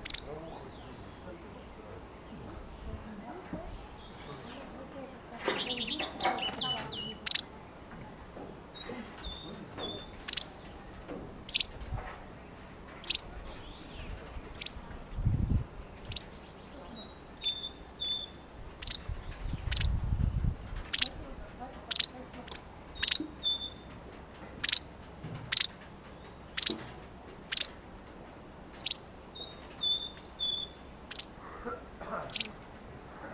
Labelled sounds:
White Wagtail (Motacilla alba)